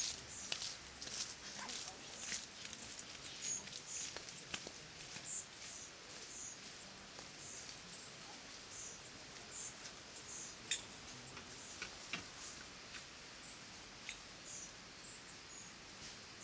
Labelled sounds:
Mediterranean Flycatcher (Muscicapa tyrrhenica)
- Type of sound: call